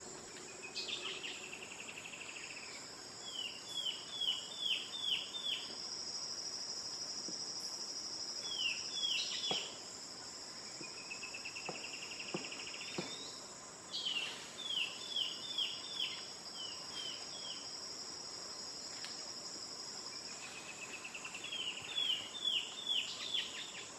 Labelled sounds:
Slate-colored Antbird (Myrmelastes schistaceus)
- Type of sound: song
- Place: Peñas Rojas, laguna la Culebra, Solano, Caquetá., Colombia
- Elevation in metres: 170
- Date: 2018-04-15 10:30